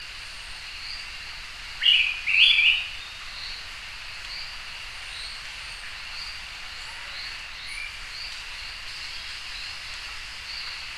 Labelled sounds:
Araripe Manakin (Antilophia bokermanni)
- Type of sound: song
- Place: Arajara, Ceará, Brazil
- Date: 2004-01-29 16:30
- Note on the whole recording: ID certainty 100%. (Archiv. tape 304 side B track 14 seq. B)